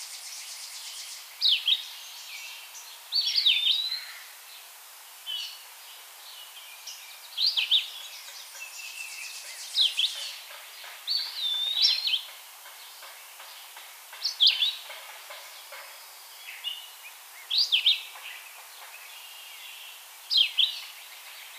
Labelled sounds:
Philadelphia Vireo (Vireo philadelphicus)
- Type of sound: song